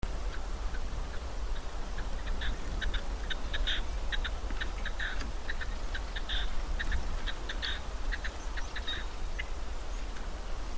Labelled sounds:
Red-legged Partridge (Alectoris rufa)
- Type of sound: song
- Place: espartinas, sevilla, andalucía, Spain
- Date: 2017-01-07